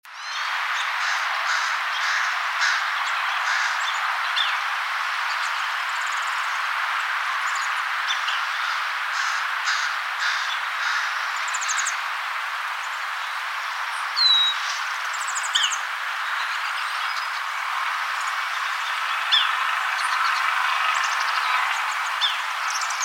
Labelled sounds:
Northern Flicker (Colaptes auratus)
- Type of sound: call
- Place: Madrona City Park, Portland, Multnomah County, Oregon, United States
- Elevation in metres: 60
- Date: 2019-03-13 13:14